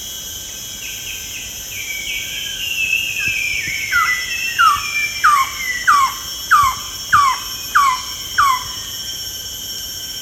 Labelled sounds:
Red-naped Trogon (Harpactes kasumba)
- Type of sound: song
- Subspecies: impavidus
- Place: Danum Valley Field Centre, Danum Valley, Sabah, Borneo, Malaysia
- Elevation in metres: 160
- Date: 2013-10-09 08:20
- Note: Male bird